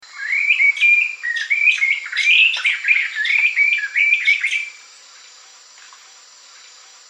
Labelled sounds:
Emperor Fairywren (Malurus cyanocephalus)
- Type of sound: song
- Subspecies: mysorensis
- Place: Biak Island, Indonesia
- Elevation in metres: 30
- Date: 2009-07-20